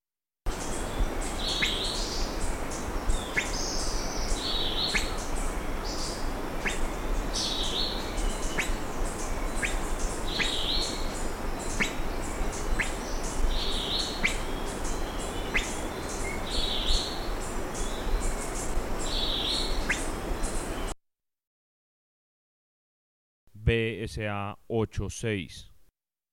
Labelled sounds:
Salvin's Curassow (Mitu salvini)
- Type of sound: call
- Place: Territorio Kofán, Ipiales, Nariño, Colombia
- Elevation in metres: 800